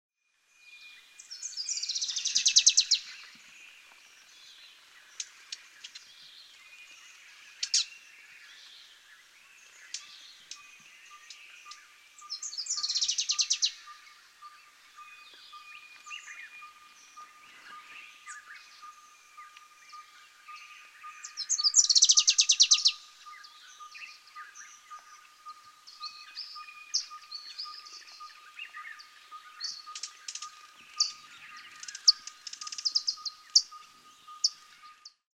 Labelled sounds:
Variable Sunbird (Cinnyris venustus)
- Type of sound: song
- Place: Mutinondo Wilderness area, Northern Province, Zambia
- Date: 2016-09-13 06:30